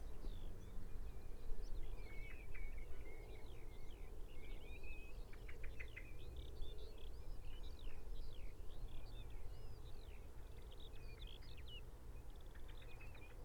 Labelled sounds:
European Golden Plover (Pluvialis apricaria)
- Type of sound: call, flight call
- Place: Ryedale District (near West Heslerton), North Yorkshire, England, United Kingdom
- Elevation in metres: 170
- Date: 2017-04-09 07:32